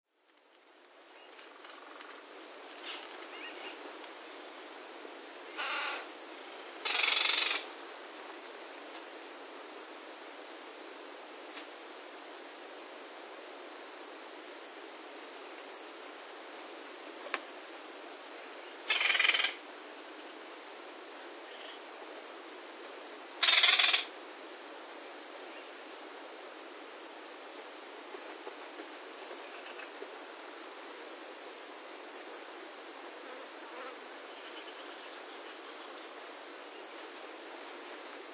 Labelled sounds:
Black Noddy (Anous minutus)
- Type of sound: call
- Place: Guguan, Micronesia
- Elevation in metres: 200
- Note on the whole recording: Calls from birds on nests in a small colony (~15-20 nests)